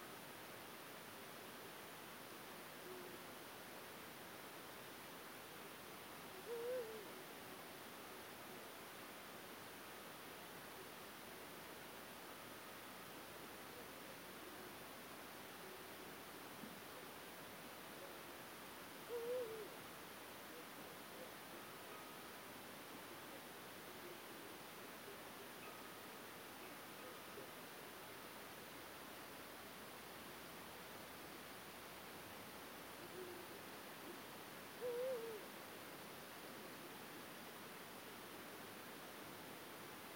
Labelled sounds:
Eurasian Eagle-Owl (Bubo bubo)
- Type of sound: song